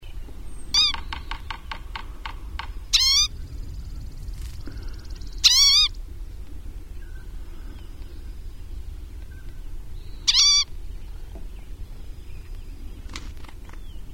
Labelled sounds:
Green-tailed Towhee (Pipilo chlorurus)
- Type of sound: call
- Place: Antelope Valley, Sierra County, California, United States
- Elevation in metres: 1500
- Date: 2000-06-13 08:21
- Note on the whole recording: single bird in conifer